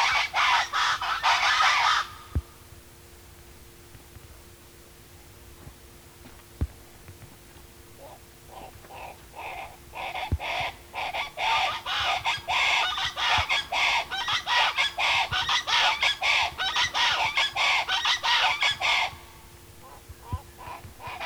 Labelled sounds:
Rufous-headed Chachalaca (Ortalis erythroptera)
- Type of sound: song